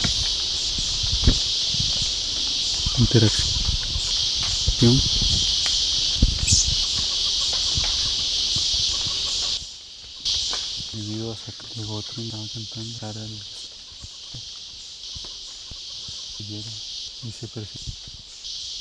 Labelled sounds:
Long-billed Hermit (Phaethornis longirostris)
- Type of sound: song